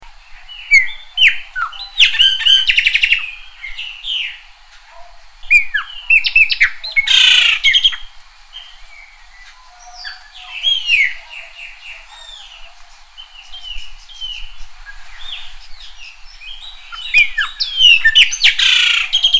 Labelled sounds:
Chopi Blackbird (Gnorimopsar chopi)
- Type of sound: call
- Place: Água Clara, Mato Grosso do Sul, Brazil
- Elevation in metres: 320
- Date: 2011-11-22 11:00
- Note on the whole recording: FNJV 29512 - Casa da Floresta